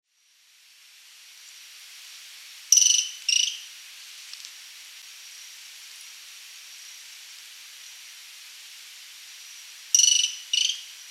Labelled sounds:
Drab-breasted Bamboo Tyrant (Hemitriccus diops)
- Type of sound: song
- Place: PP Cruce Caballero, Misiones, Argentina